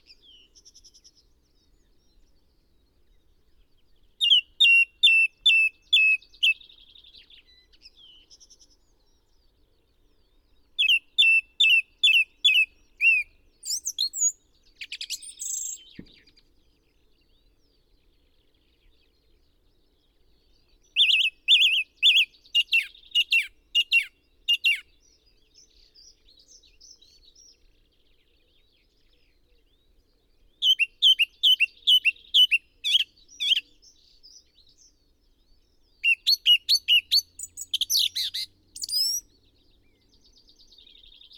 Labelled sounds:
Song Thrush (Turdus philomelos)
- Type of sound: song